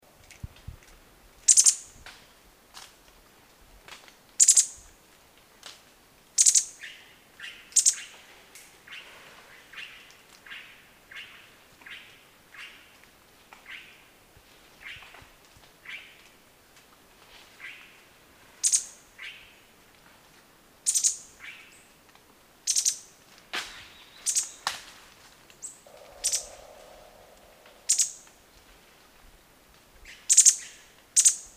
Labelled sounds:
Sharp-tailed Streamcreeper (Lochmias nematura)
- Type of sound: call
- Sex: female
- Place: Reserva Feliciano Miguel Abdala, Brazil
- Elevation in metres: 400
- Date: 2015-08-11 08:30